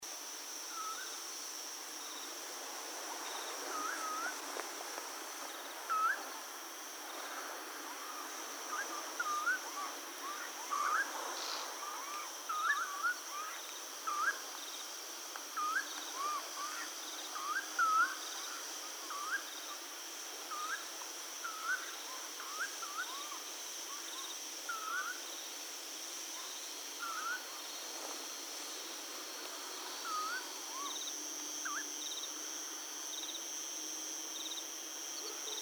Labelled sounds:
Short-tailed Nighthawk (Lurocalis semitorquatus)
- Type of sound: song?
- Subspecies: nattererii
- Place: Sao Francisco de Paula, ca 15km SW, Rio Grande do Sul, Brazil
- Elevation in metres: 450
- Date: 2006-11-07 20:20
- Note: Calls in flight from three individuals over pastures with scattered Eucalyptus. Responded strongly to whistled imitation, giving the 'pow' note